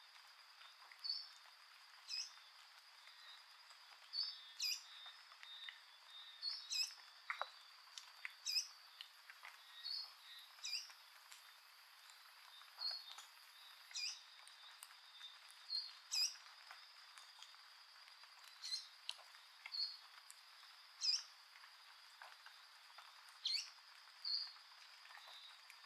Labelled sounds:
Plain-brown Woodcreeper (Dendrocincla fuliginosa)
- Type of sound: call
- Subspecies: ridgwayi
- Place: Pichincha: Mindo 1275 m, Ecuador
- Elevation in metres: 1300
- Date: 2023-08-18 18:30
- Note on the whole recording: 2 birds counter-calling late dusk, guadua patch